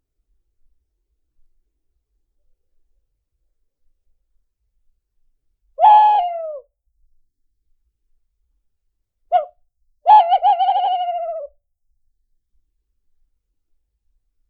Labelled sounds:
Tawny Owl (Strix aluco)
- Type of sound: song